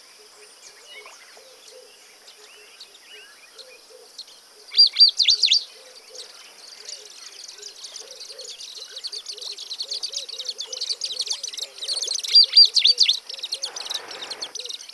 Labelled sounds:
African Pied Wagtail (Motacilla aguimp)
- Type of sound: call